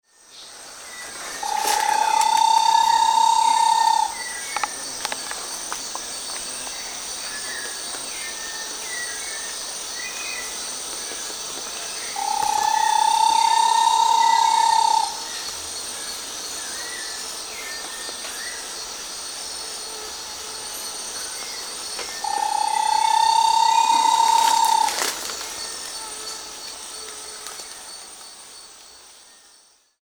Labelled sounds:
Bahia Tapaculo (Eleoscytalopus psychopompus)
- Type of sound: canto
- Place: Fazenda Água Boa, Brazil
- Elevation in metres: 80
- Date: 2020-01-26 10:35